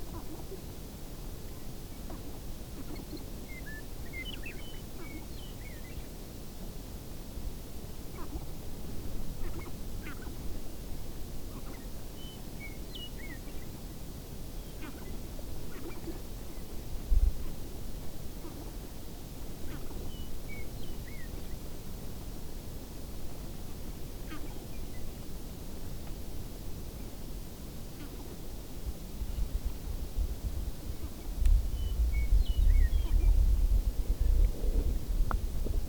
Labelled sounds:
Sharp-tailed Grouse (Tympanuchus phasianellus)